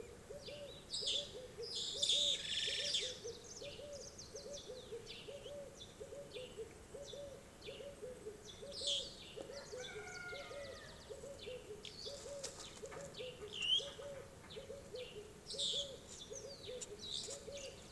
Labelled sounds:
Senegal Parrot (Poicephalus senegalus)
- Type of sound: call